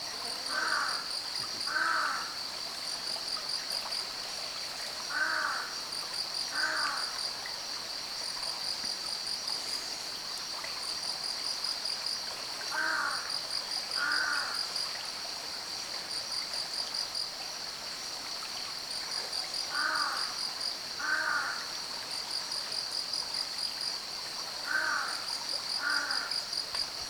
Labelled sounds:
Large-billed Crow (Corvus macrorhynchos)
- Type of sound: call
- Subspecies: macrorhynchos
- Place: Bukapiting, Alor Island, Nusa Tenggara, Indonesia
- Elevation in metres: 10
- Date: 2012-08-06 07:30